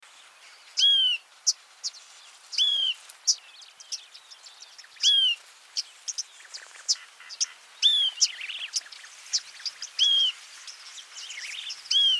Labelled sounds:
Levaillant's Cisticola (Cisticola tinniens)
- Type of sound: call, song
- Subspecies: tinniens
- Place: N of Aloe Canyons, Swellendam Local Municipality, Western Cape, South Africa
- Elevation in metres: 140
- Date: 2019-11-19 08:33